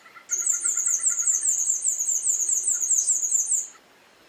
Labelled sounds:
Burnished-buff Tanager (Stilpnia cayana)
- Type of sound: song
- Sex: male
- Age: adult
- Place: Cristianópolis, Fazenda Marco Polo - Goiás, Brazil
- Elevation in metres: 800
- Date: 2022-07-08 17:20